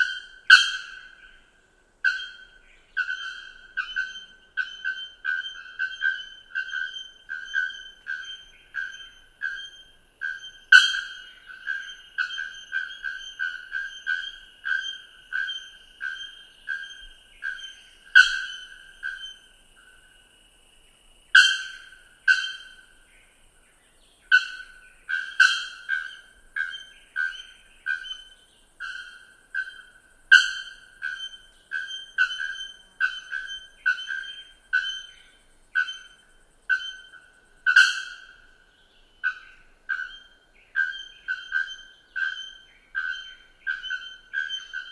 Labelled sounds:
Bare-throated Bellbird (Procnias nudicollis)
- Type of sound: song